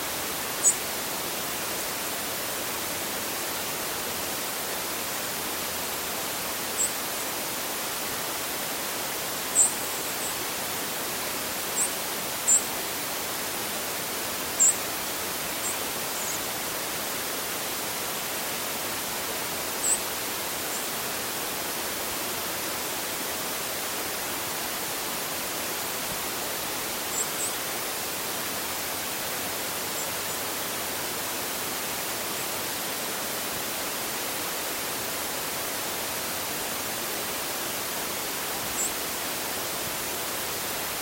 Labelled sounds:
Song Sparrow (Melospiza melodia)
- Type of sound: flight call